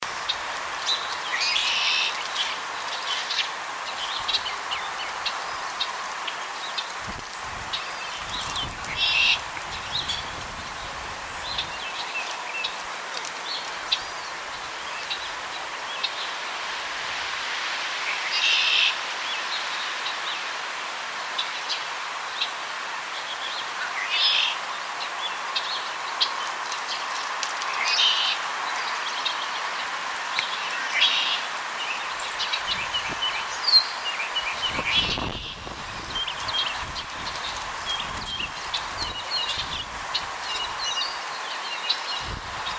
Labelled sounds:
Red-winged Blackbird (Agelaius phoeniceus)
- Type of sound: call, song
- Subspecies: phoeniceus
- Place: Yard, Croton, New York, United States
- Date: 2015-04-04 09:20